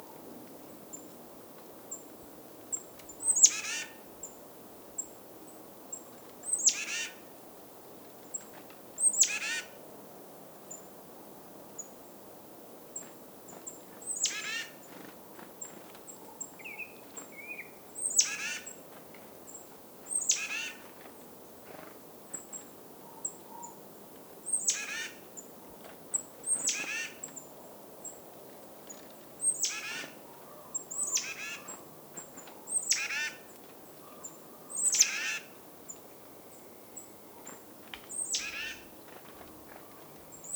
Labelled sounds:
Tufted Titmouse (Baeolophus bicolor)
- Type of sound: call, subsong
- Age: adult
- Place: Stony Man Overlook, SNP, Page County, Virginia, United States
- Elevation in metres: 950
- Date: 2024-02-06 10:38
- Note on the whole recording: There is one song sequence that is not the normal song type. Alternate song?